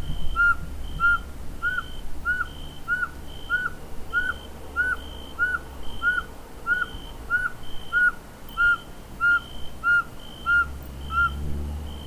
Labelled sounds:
Yungas Pygmy Owl (Glaucidium bolivianum)
- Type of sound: song